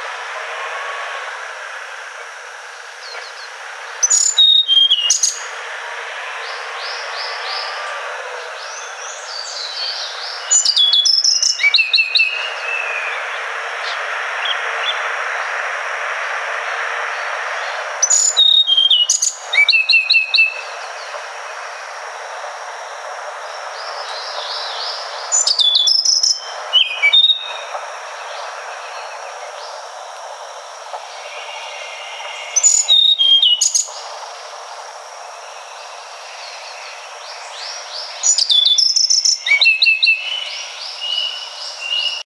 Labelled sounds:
Hainan Blue Flycatcher (Cyornis hainanus)
- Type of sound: song